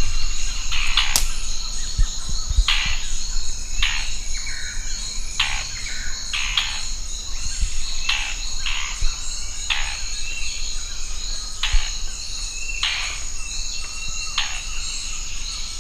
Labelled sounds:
Buff-throated Foliage-gleaner (Automolus ochrolaemus)
- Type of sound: call